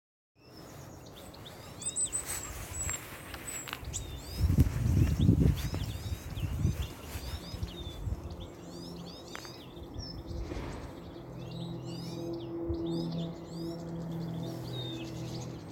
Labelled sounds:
European Goldfinch (Carduelis carduelis)
- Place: Great Britain (near Cambridge), Cambridgeshire, England, United Kingdom
- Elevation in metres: 20
- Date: 2020-03-17 15:00